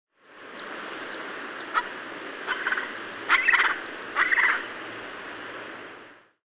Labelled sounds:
White Eared Pheasant (Crossoptilon crossoptilon)
- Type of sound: call
- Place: Kanda Shan pass, Nangqian, Qinghai, China
- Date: 2019-07-13 11:00